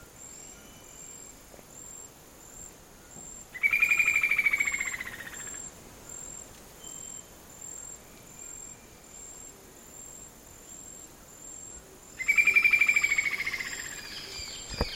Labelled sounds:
Dusky Antbird (Cercomacroides tyrannina)
- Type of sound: song